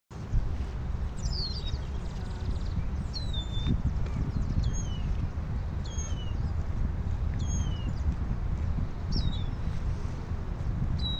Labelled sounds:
Lesser Goldfinch (Spinus psaltria)
- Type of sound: alarm call
- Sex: male
- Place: Bolívar Park (near Caracas), Sucre, Miranda, Venezuela
- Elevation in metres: 850
- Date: 2023-08-19 10:00